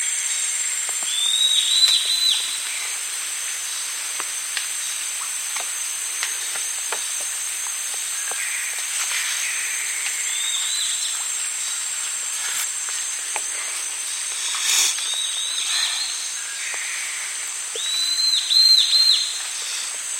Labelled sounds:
Glossy-backed Becard (Pachyramphus surinamus)
- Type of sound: call
- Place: Montsinéry-Tonnegrande, Rivière des Cascades, French Guiana
- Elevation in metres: 10
- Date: 2018-11-18 10:00